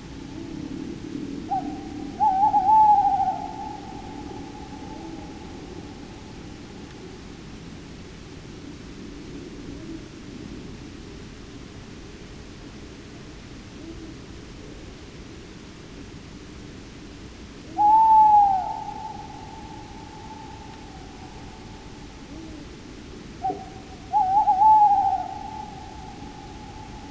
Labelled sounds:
Tawny Owl (Strix aluco)
- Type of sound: song